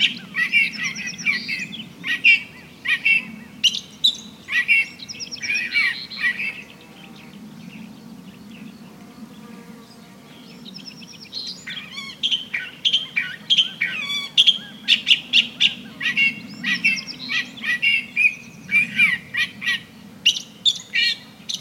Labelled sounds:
California Thrasher (Toxostoma redivivum)
- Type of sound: song